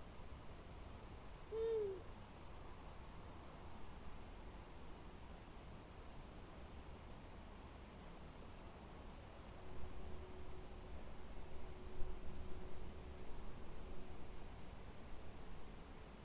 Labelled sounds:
Long-eared Owl (Asio otus)
- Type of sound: song